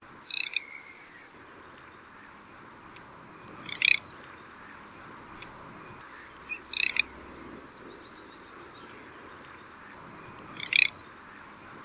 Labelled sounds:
Garganey (Spatula querquedula)
- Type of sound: song
- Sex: male
- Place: Vuontee, Laukaa, Central Finland, Finland
- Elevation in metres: 90
- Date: 2011-05-14 07:00